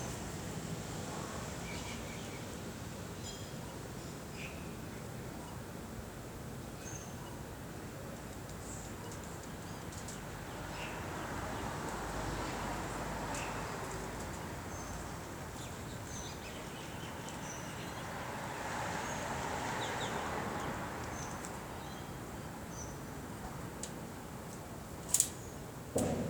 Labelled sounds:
Australian White Ibis (Threskiornis molucca)
- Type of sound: call